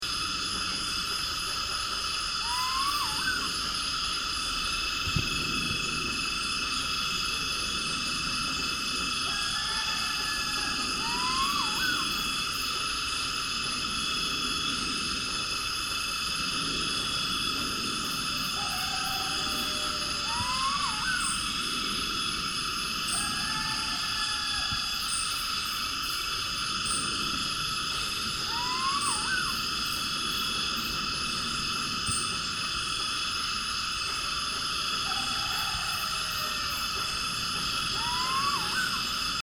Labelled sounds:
Gould's Frogmouth (Batrachostomus stellatus)
- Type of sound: call
- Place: Pahang; Deerland, Malaysia
- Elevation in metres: 70
- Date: 2018-03-18 06:00